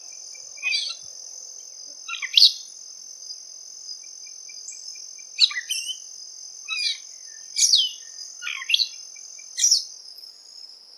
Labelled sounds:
Grey Catbird (Dumetella carolinensis)
- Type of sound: song
- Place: Mayo, Lafayette County, Florida, United States
- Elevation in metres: 10
- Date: 2019-04-24 09:30
- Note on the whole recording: Grey Catbirds may begin to sing prior to spring migration, if a bit more subdued than the song issued on the breeding grounds. This bird moved from shrub to shrub in edge between mesic flatwoods and cypress dome. Noise reduction was applied in Audacity